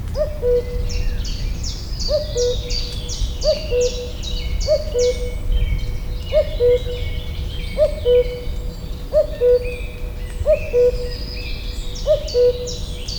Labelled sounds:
Common Cuckoo (Cuculus canorus)
- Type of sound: song
- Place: Karlsruhe (near Eggenstein-Leopoldshafen), Karlsruhe, Baden-Württemberg, Germany
- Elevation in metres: 110
- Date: 2009-05-10 11:00